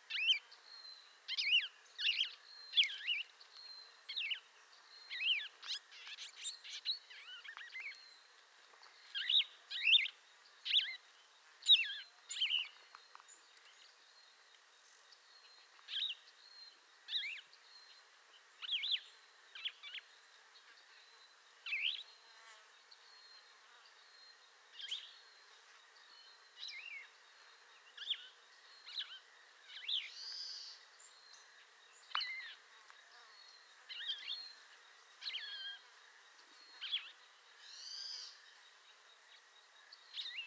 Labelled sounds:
Plumbeous Vireo (Vireo plumbeus)
- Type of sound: song